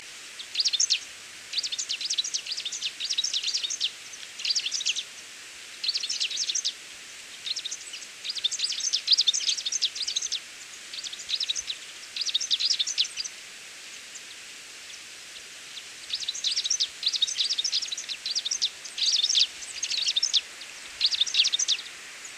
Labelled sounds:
Giant Conebill (Conirostrum binghami)
- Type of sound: song
- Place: Llanganuco lake area, Ancash, Peru
- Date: 2008-07-25 09:00
- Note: ID certainty 100%. (Archiv. tape 532 side A track 68 seq. A)